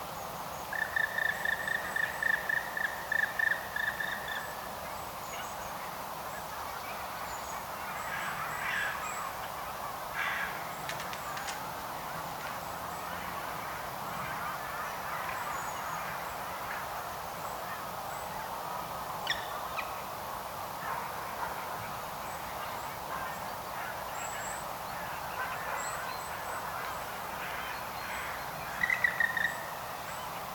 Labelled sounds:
Black Woodpecker (Dryocopus martius)
- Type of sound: call
- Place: Zagreb, Grad Zagreb, Grad Zagreb, Croatia
- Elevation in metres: 110
- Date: 2023-12-07 12:00